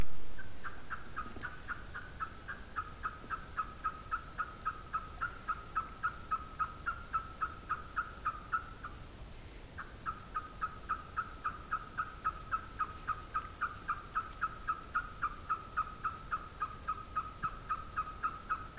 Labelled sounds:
Austral Pygmy Owl (Glaucidium nana)
- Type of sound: call
- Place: Altos de Lircay NP, Chile
- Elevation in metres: 1200
- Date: 2015-03-11 20:41